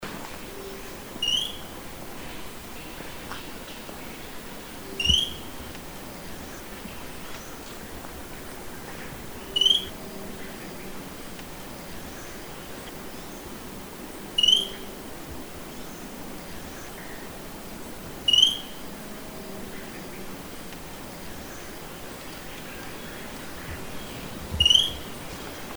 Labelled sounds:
Scale-crested Pygmy Tyrant (Lophotriccus pileatus)
- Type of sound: song
- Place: estanques merida, Venezuela
- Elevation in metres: 1400
- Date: 2012-03-15